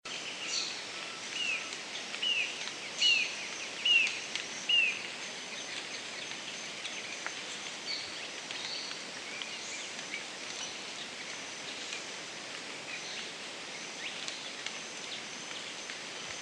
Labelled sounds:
Sclater's Antwren (Myrmotherula sclateri)
- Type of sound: song
- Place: Igarapé São José, Parque Nacional da Amazônia, Itaituba, Pará, Brazil
- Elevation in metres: 45
- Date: 2012-08-03 7:50
- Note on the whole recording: DCB 659-17